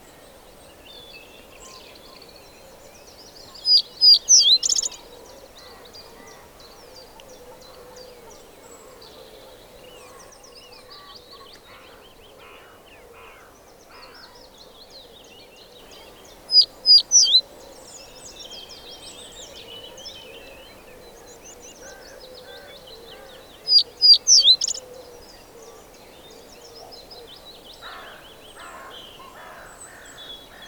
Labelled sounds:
Common Reed Bunting (Emberiza schoeniclus)
- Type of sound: song